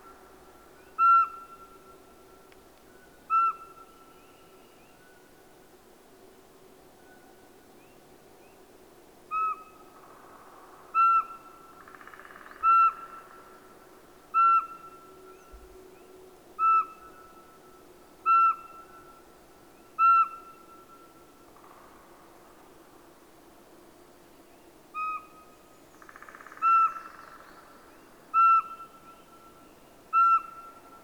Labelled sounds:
Eurasian Pygmy Owl (Glaucidium passerinum)
- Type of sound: song